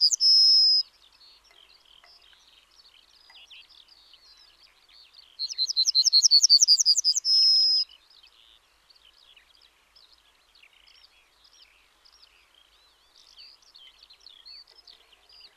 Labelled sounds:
Yellowhammer (Emberiza citrinella)
- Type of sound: song